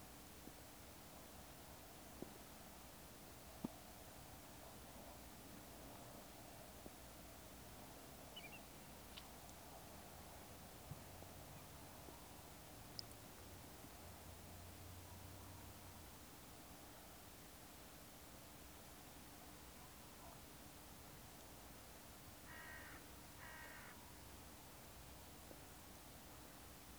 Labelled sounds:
European Golden Plover (Pluvialis apricaria)
- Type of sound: call